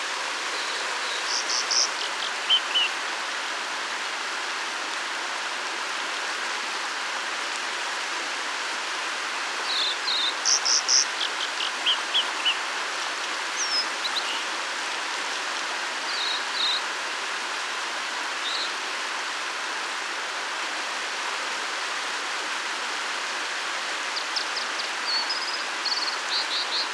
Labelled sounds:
Brown Dipper (Cinclus pallasii)
- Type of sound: song
- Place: Qijiawan River, Taiwan
- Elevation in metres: 1900
- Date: 2020-01-20 16:00
- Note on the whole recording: Singing on a rock around its nest